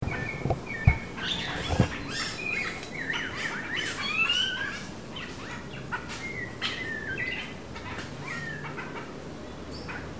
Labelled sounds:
Clay-colored Thrush (Turdus grayi)
- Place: Coatzacoalcos, Coatzacoalcos Municipality, Veracruz, Mexico
- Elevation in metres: 20
- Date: 2023-11-08 13:15